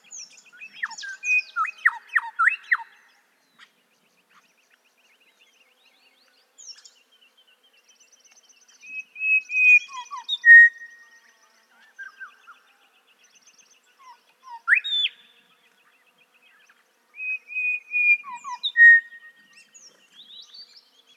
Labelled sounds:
Grey Shrikethrush (Colluricincla harmonica)
- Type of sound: song